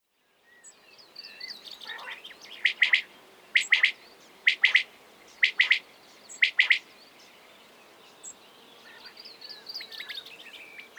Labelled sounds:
Common Quail (Coturnix coturnix)
- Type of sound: song
- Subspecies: confisa
- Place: Furnas, S.Miguel, Açores, Portugal
- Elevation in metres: 280
- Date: 2015-07-03 15:00
- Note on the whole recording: High-pass filter (250Hz, 6dB)